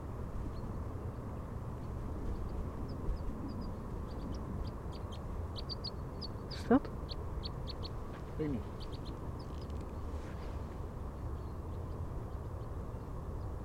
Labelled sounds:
Meadow Pipit (Anthus pratensis)
- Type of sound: flight call
- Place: Leusden, Leusden, Utrecht, Netherlands
- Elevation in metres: 10
- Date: 2019-03-31 14:01
- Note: I am not sure whether it is a flight call or another call. I suppose an anthus pratensis